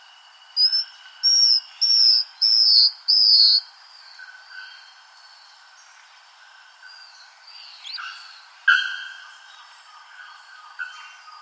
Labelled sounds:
Scaled Antbird (Drymophila squamata)
- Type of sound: song
- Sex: male
- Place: Mambucaba, Rio de Janeiro, Brazil
- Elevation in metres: 20
- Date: 2016-09-01 08:00